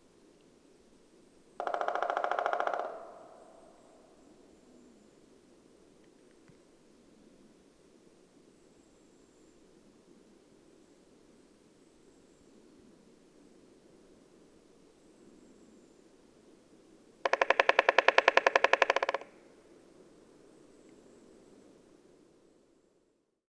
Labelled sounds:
Eurasian Three-toed Woodpecker (Picoides tridactylus)
- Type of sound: drumming